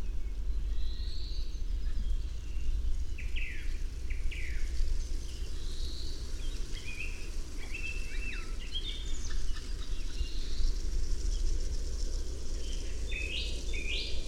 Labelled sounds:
Common Starling (Sturnus vulgaris)
- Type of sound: song